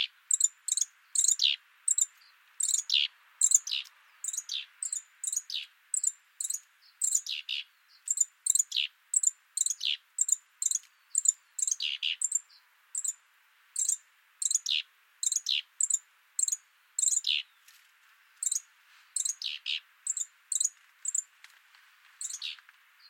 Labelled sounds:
Santa Marta Wren (Troglodytes monticola)